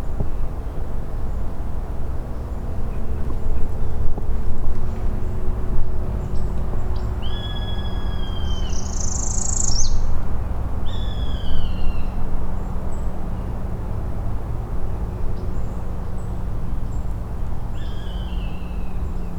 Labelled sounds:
Short-tailed Hawk (Buteo brachyurus)